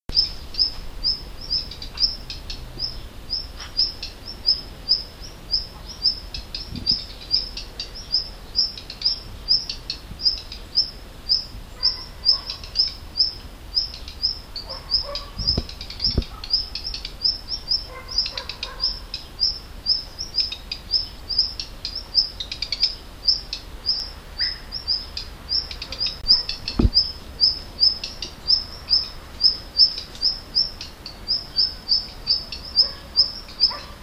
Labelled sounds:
Black Redstart (Phoenicurus ochruros)
- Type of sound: begging call
- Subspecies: gibraltariensis
- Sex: male
- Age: juvenile
- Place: Parentis-en-Born, Landes forest, Aquitaine, France
- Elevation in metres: 40
- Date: 2015-07-05 19:30
- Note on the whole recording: Two or three juveniles were following an adult male while calling and begging food. We can also hear the drier short calls of the adult male. They were flying from branch to branch in tall oak trees. This behaviour is currently repeated several times during the day since three days. These birds are nesting close to the fence of our garden and we can see them every day